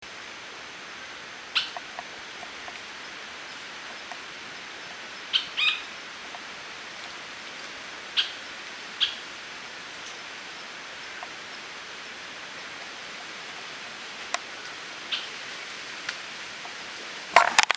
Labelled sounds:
White-eyed Foliage-gleaner (Automolus leucophthalmus)
- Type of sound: call, song
- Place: Borebi, São Paulo, Brazil
- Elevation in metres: 700
- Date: 2013-05-07 12:00